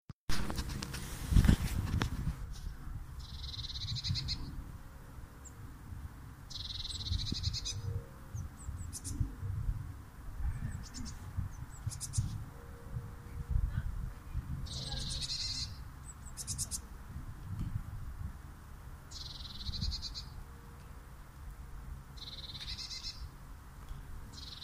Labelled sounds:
Eurasian Blue Tit (Cyanistes caeruleus)
- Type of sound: song
- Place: Göttingen, Niedersachsen, Germany
- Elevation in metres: 200
- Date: 2019-02-14 08:00
- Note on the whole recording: Four individuals perched in a tree on a woodland within the university campus. Two males made aggresive displays. Recording distance was 10 meters